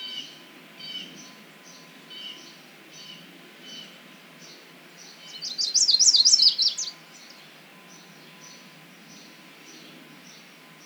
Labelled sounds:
Chestnut-sided Warbler (Setophaga pensylvanica)
- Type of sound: song